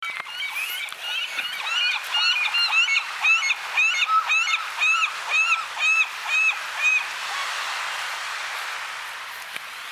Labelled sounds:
Glaucous-winged Gull (Larus glaucescens)
- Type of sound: begging call, call
- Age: juvenile
- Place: Vancouver, Greater Vancouver, British Columbia, Canada
- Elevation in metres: 0
- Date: 2017-12-06 08:30
- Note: Two juveniles calling from sea shore rocks to adult flying overhead